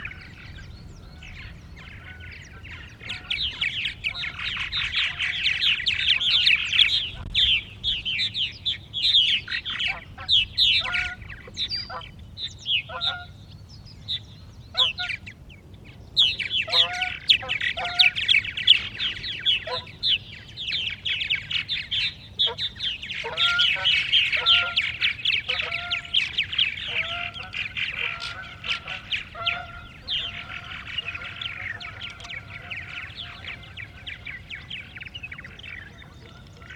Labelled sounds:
Purple Martin (Progne subis)
- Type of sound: call, song
- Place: Michigan, Nyangquing Point Wildlife Area, United States
- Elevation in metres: 180
- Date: 2018-05-13 11:00
- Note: Natural vocalizations from 16 birds in a martin cology